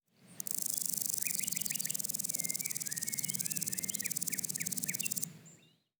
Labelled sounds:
Woodland Grasshopper (Omocestus rufipes)